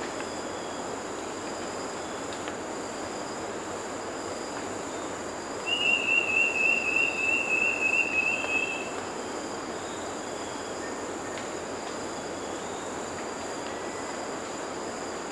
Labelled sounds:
Wing-banded Wren (Microcerculus bambla)
- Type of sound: song